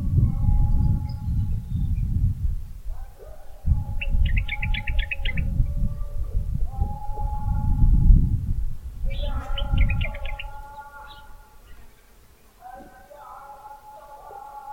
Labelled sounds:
Fulvous Babbler (Argya fulva)
- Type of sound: song